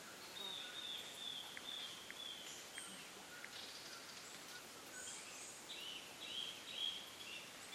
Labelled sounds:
Dusky-capped Woodcreeper (Lepidocolaptes fuscicapillus)
- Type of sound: song
- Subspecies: layardi
- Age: adult
- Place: Feliz Natal, Fazenda Bahia, Mato Grosso, Brazil
- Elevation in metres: 360
- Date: 2023-02-22 9:43
- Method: in the hand